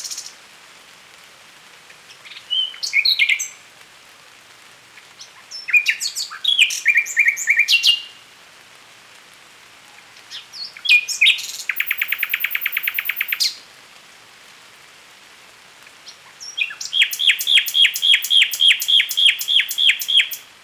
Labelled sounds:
Common Nightingale (Luscinia megarhynchos)
- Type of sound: song